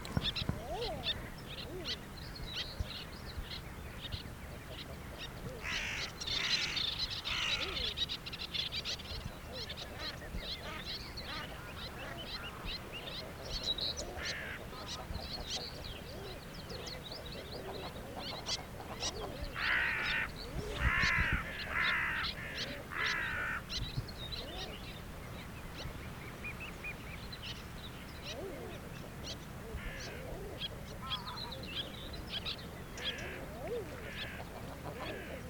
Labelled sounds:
Little Tern (Sternula albifrons)
- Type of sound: call
- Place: Falsterbo, Nabben - the tip only, Sweden
- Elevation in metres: 2
- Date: 2010-05-20 05:03
- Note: At least two little terns a heard